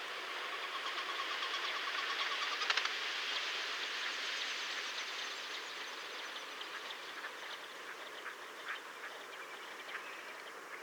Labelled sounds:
Northern Shoveler (Spatula clypeata)
- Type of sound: flight call